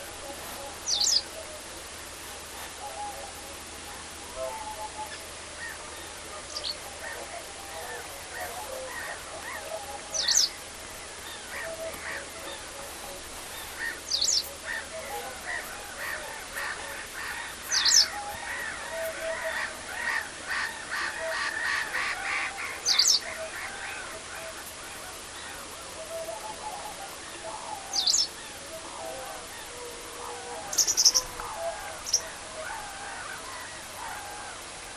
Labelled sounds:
White Wagtail (Motacilla alba)
- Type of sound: call
- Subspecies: alba
- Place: Siikalahti, Finland
- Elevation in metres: 70
- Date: 2013-05-07 20:30